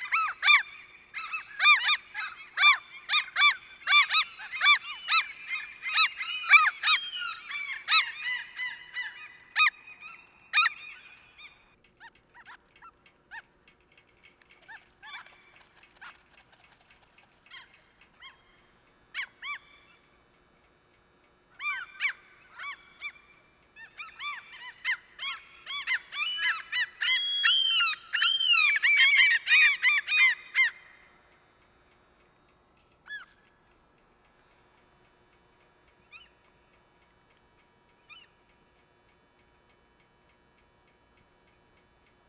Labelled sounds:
Short-billed Gull (Larus brachyrhynchus)
- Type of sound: call